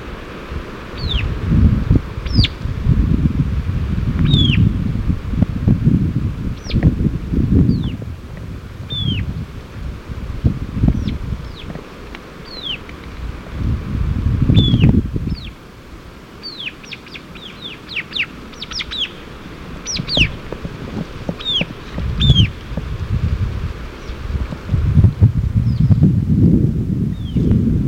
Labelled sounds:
White-capped Tanager (Sericossypha albocristata)